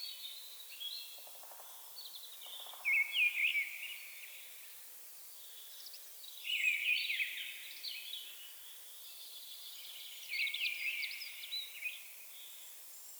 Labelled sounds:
Mistle Thrush (Turdus viscivorus)
- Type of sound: song